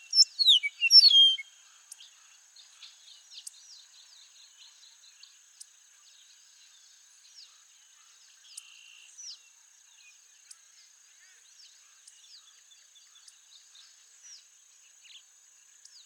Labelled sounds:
Eastern Meadowlark (Sturnella magna)
- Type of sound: song